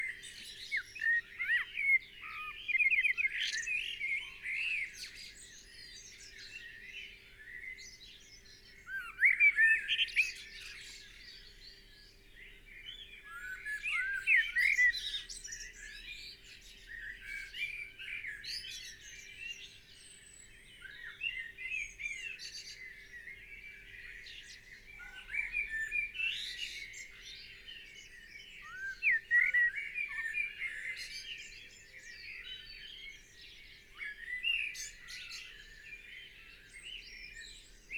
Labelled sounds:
Common Blackbird (Turdus merula)
- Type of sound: song
- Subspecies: merula
- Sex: male
- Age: adult
- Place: Ryedale District (near Helperthorpe), North Yorkshire, England, United Kingdom
- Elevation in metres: 80
- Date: 2020-05-07 04:26
- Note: Blackbird song ... dpa 4060s in parabolic on tripod to MixPre3 ... not edited ... background noise